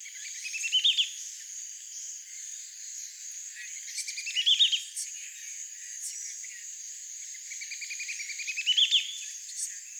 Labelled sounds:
Mouse-colored Tyrannulet (Phaeomyias murina)
- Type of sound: song
- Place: Isla Riberalta, Beni, BO, Bolivia
- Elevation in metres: 150
- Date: 2005-11-14 06:56
- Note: track T432. Certainty: 95%. Habitat: A few mid-stature trees in tall Cecropia woodland. Weather: Clear, humid. Perch height: ?m. Distance to observer: ?m. Id-ed by: Voice; not seen. Sex of main vocalizer: ?. Number vocalizing: 1